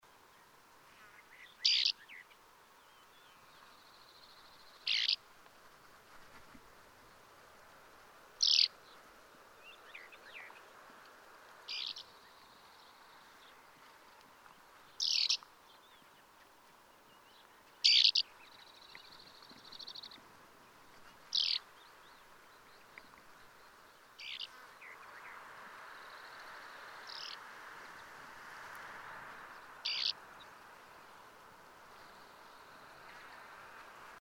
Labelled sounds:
Mediterranean Short-toed Lark (Alaudala rufescens)
- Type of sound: flight call
- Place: El Soleràs, Les Garrigues, Catalunya, Spain
- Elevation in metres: 380
- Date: 2019-06-24 09:00